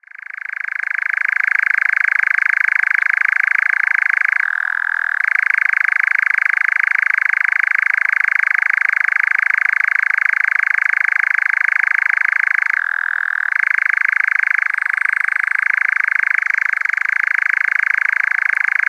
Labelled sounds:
European Nightjar (Caprimulgus europaeus)
- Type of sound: churring
- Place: Forest Heath District, Suffolk, England, United Kingdom
- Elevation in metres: 50
- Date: 2016-07-06 22:30
- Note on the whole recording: filtered to remove car noise; fade in and out